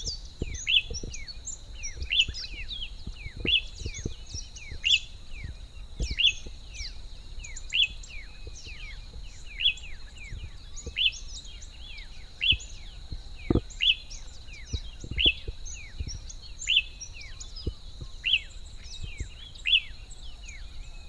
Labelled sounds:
Miombo Wren-Warbler (Calamonastes undosus)
- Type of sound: song